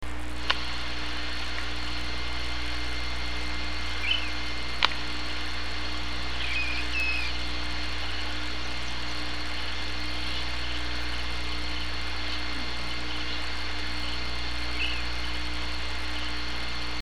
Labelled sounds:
Short-crested Flycatcher (Myiarchus ferox)
- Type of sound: song
- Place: Praia do Gamela, Sirinhaém, Pernambuco, Brazil
- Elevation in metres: 0
- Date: 2003-08-24 16:40
- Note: Answer to play-back with the bird flying around me